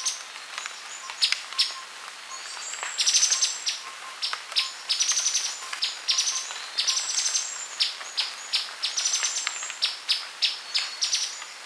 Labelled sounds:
Streaked Spiderhunter (Arachnothera magna)
- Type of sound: call